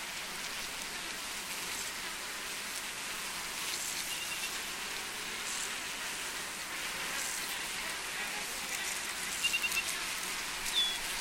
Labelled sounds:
Corsican Finch (Carduelis corsicana)
- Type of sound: call